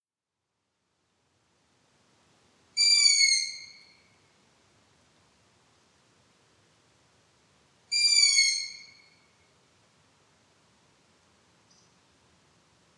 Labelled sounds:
Long-eared Owl (Asio otus)
- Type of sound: begging call
- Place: Kåddis, Umeå, Västerbottens län, Sweden
- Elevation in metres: 60
- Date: 2022-07-18 23:00